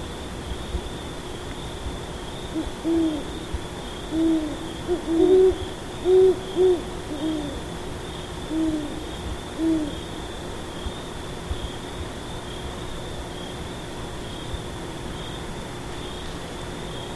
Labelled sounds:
Great Horned Owl (Bubo virginianus)
- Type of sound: call